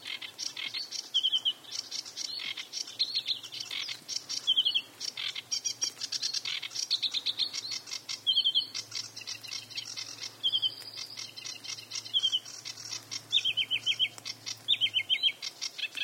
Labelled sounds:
Sedge Warbler (Acrocephalus schoenobaenus)
- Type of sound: song